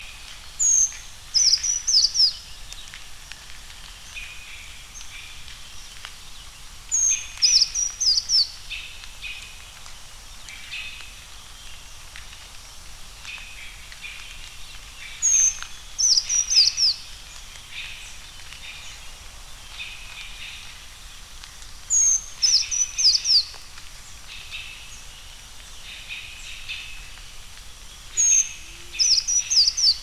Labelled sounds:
Brown Creeper (Certhia americana)
- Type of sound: song